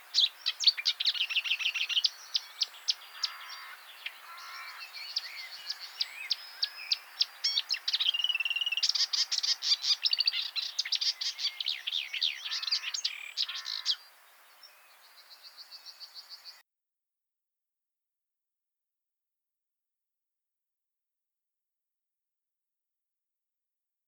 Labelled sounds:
Marsh Warbler (Acrocephalus palustris)